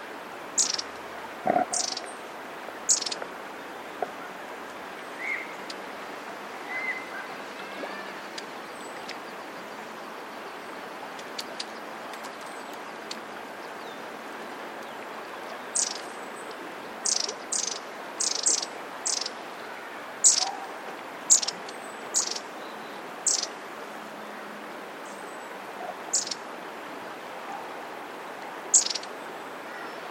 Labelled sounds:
Long-tailed Tit (Aegithalos caudatus)